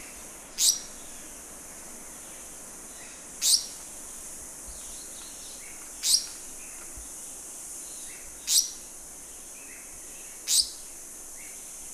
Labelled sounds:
Black-cheeked Gnateater (Conopophaga melanops)
- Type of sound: call